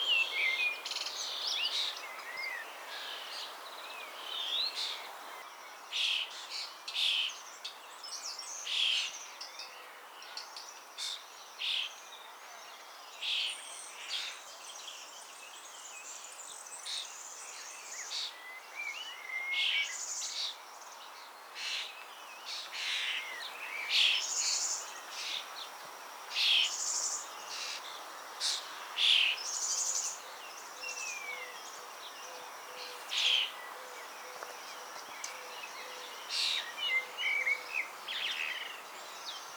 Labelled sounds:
Spotless Starling (Sturnus unicolor)
- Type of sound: call